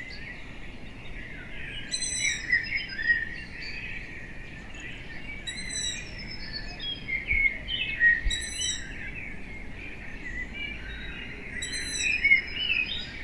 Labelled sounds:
Long-eared Owl (Asio otus)